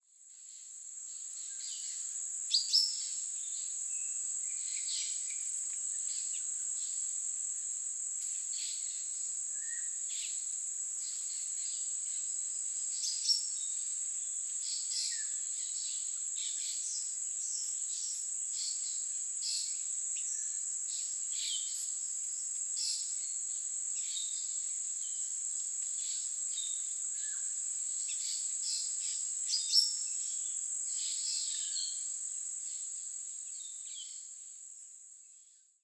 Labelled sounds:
Blue-winged Leafbird (Chloropsis moluccensis)
- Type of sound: call
- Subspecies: moluccensis
- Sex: male
- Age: adult
- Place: Dairy Farm Nature Park, Singapore
- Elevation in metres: 50
- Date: 2022-02-02 09:00